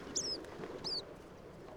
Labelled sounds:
Red-throated Pipit (Anthus cervinus)
- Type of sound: flight call
- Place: Grimmared, Varberg Municipality, Hallands län, Sweden
- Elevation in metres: 110
- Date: 2023-09-06 10:00